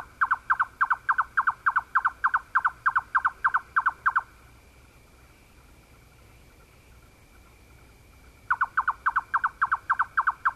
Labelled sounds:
Red-necked Nightjar (Caprimulgus ruficollis)